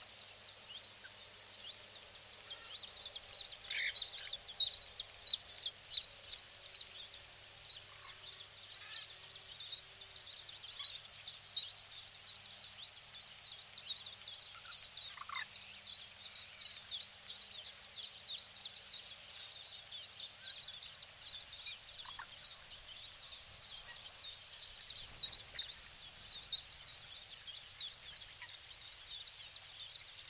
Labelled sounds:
Common Chiffchaff (Phylloscopus collybita)